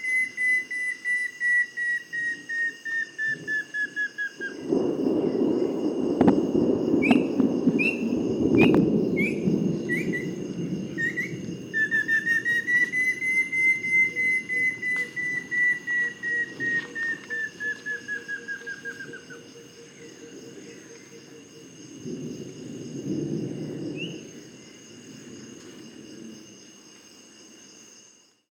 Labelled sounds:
Chocolate-backed Kingfisher (Halcyon badia)
- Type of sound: song